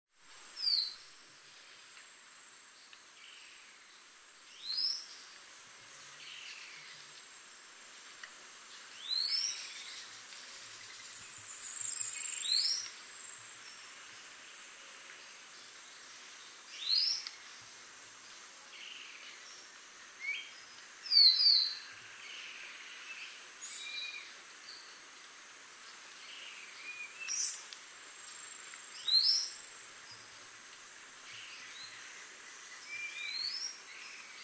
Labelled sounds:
Wire-tailed Manakin (Pipra filicauda)
- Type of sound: call
- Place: Matraca trail, Inirida, Guainia, Colombia
- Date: 2021-11-20 16:30